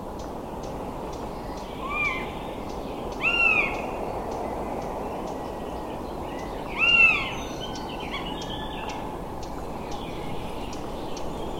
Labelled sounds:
Northern Goshawk (Accipiter gentilis)
- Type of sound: call
- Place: La Flotte, Charente-Maritime, Nouvelle-Aquitaine, France
- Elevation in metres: 10
- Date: 2014-04-25 11:00
- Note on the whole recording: Male and female around the nest